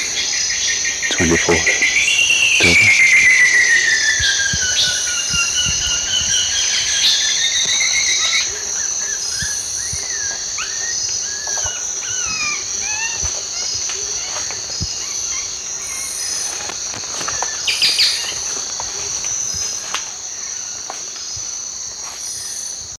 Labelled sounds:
Elegant Woodcreeper (Xiphorhynchus elegans)